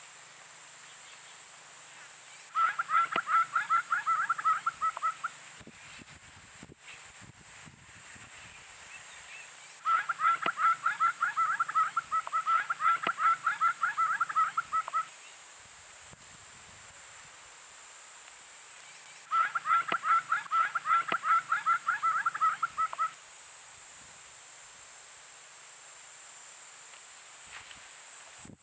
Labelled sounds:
Northern Red-billed Hornbill (Tockus erythrorhynchus)
- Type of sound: call
- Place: Tono Dam, Ghana
- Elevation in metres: 180
- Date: 2018-05-04 08:30
- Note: Three individuals on the ground about 30 meters away